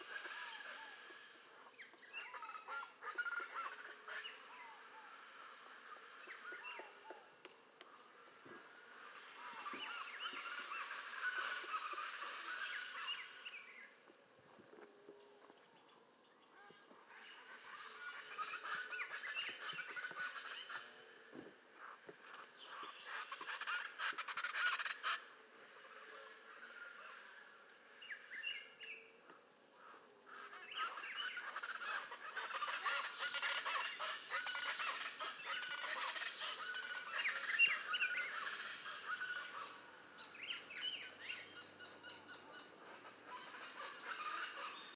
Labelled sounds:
Rufous-bellied Chachalaca (Ortalis wagleri)